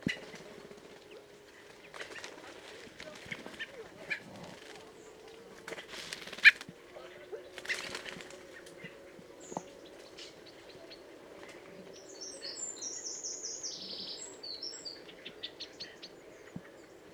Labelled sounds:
Redwing (Turdus iliacus)
- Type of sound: flight call
- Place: Armorique Natural Regional Park (near Ouessant), Finistère, Bretagne, France
- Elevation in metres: 30
- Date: 2018-11-01 09:00